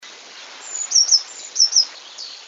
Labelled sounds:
Eurasian Blue Tit (Cyanistes caeruleus)
- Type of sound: song
- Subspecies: caeruleus
- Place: Domaine du Rey, Lignairolles, France
- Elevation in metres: 300
- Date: 2008-05-18